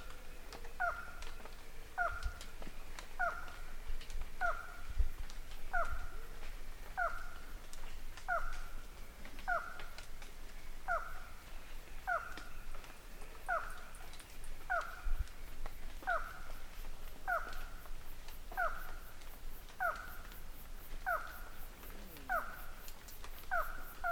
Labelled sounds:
Cryptic Forest Falcon (Micrastur mintoni)